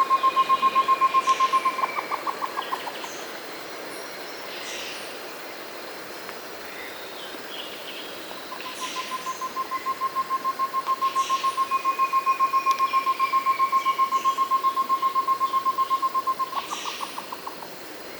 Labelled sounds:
Short-tailed Antthrush (Chamaeza campanisona)
- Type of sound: song